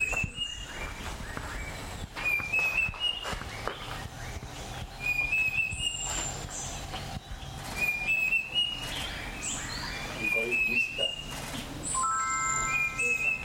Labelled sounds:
Large Niltava (Niltava grandis)
- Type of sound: song
- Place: Bukit Fraser, Raub, Pahang, Malaysia
- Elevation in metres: 1300
- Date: 2017-08-29 09:00